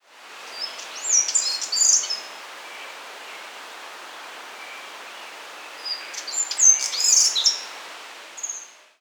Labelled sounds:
Reunion Stonechat (Saxicola tectes)
- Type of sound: song
- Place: Forêt de Mare Longue, Saint-Philippe, Reunion Island, France
- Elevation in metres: 70
- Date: 2017-09-27 09:40